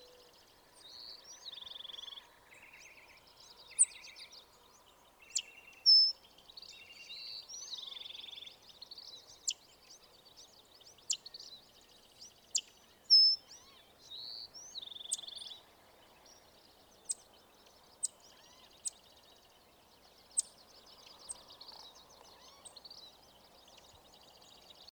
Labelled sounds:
Rufous-winged Sparrow (Peucaea carpalis)